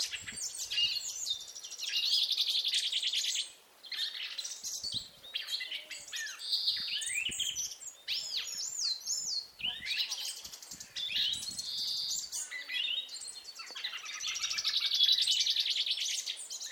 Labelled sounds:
Song Thrush (Turdus philomelos)
- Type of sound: song
- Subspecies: philomelos
- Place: Kuligow, Mazowieckie region, Poland
- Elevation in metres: 60
- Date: 2010-04-04
- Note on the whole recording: very agitated song of a male, presumable in interaction with a second male, very untypical, but at the occasion this type of song was maintained for several minutes